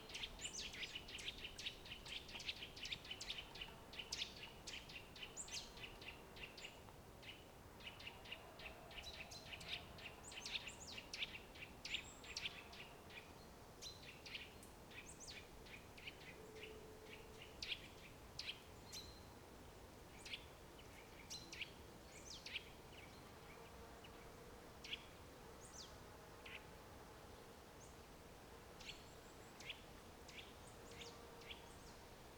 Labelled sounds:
Eurasian Nuthatch (Sitta europaea)
- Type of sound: call
- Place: Gmina Rydzyna, leszczyński, Wielkopolskie, Poland
- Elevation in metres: 120
- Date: 2020-08-19 12:45